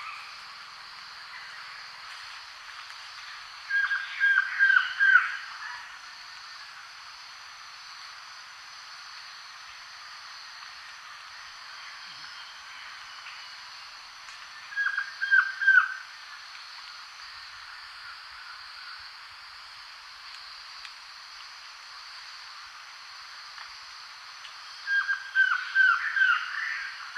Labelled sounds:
Collared Trogon (Trogon collaris)
- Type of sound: ID certainty 100%. (Archiv. tape 543 side A track 99 seq. A)